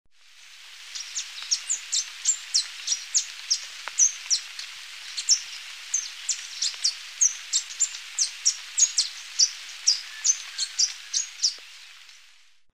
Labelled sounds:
Plushcap (Catamblyrhynchus diadema)
- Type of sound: song
- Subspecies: diadema
- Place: Loja: Bosque de Hanne, 2 km WSW Utuana, Ecuador
- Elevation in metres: 2300